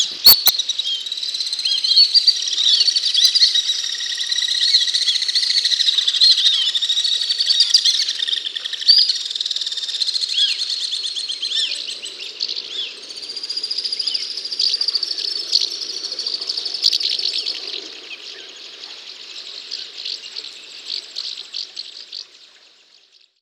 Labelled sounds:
Alpine Swift (Tachymarptis melba)
- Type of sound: begging call, call, flight call
- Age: adult, nestling
- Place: Monfragüe (near Torrejón el Rubio), Cáceres, Extremadura, Spain
- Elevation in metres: 260
- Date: 2023-06-06 07:00